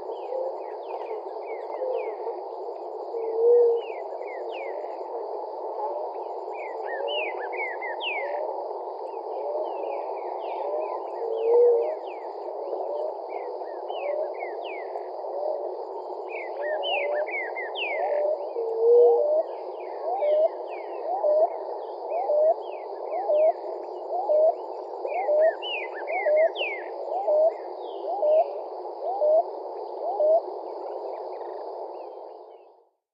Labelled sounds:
Ecuadorian Ground Dove (Columbina buckleyi)
- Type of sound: song